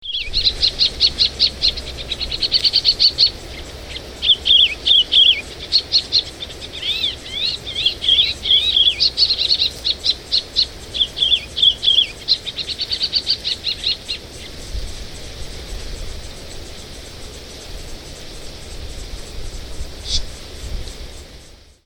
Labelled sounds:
Grey-eyed Greenlet (Hylophilus amaurocephalus)
- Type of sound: song
- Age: adult
- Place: RPPN - Monte Sinai, Mauá da Serra, Paraná, Brazil
- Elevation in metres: 1000
- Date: 2023-02-19 08:05
- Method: in the hand